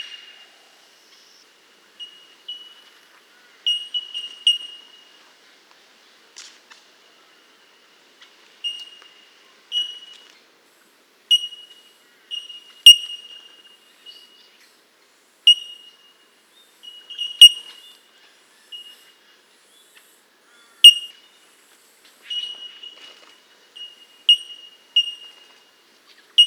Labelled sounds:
Bell Miner (Manorina melanophrys)
- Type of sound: call